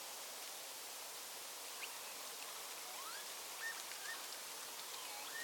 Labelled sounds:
Spotted Crake (Porzana porzana)
- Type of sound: call, flight call, nocturnal flight call
- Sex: male
- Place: Hov, Uppsala, Uppsala län, Sweden
- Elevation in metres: 30
- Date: 2022-05-05 22:45